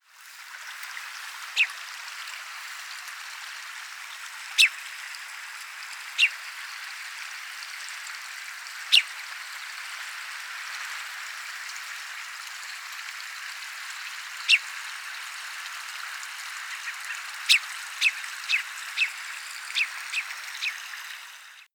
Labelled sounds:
Long-tailed Meadowlark (Leistes loyca)
- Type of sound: alarm call, call
- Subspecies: loyca
- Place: Sierra Baguales, XII Region, Chile
- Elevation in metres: 850
- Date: 2017-01-08 16:00